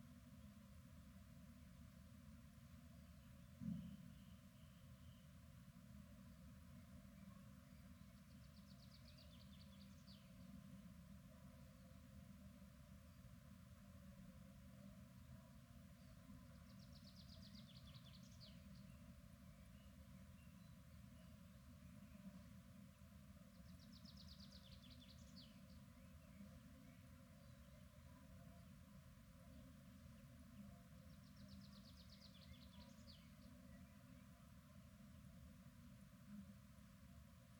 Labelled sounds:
Song Thrush (Turdus philomelos)